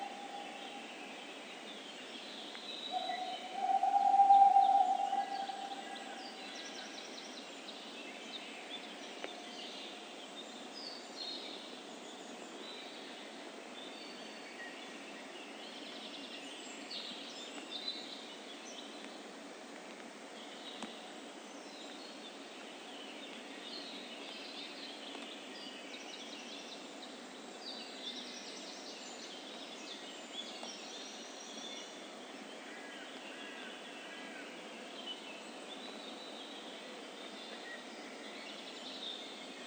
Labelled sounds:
Tawny Owl (Strix aluco)
- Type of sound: song